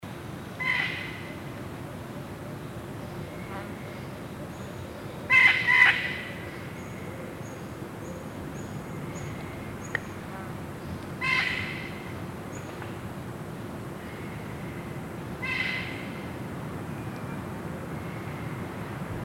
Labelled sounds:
Eclectus Parrot (Eclectus roratus)
- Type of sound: flight call
- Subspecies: solomonensis
- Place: Tawaitara 3 km E Kirakira, Makira, Solomon Islands
- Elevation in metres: 20
- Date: 2006-11-23
- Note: Tape ref. A 480-481